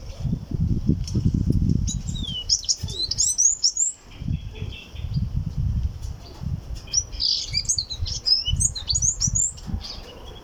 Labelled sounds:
Red-cheeked Cordon-bleu (Uraeginthus bengalus)
- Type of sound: call, song
- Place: Gwarinpa Estate, Abuja, Federal Capital Territory, Nigeria
- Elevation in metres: 460
- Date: 2020-12-22 15:30